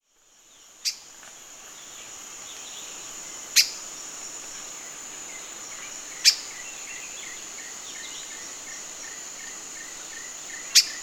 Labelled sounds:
Little Spiderhunter (Arachnothera longirostra)
- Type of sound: call
- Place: Bird Trail, Phu Suan Sai National Park, Thailand
- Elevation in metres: 1000
- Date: 2014-07-05 09:30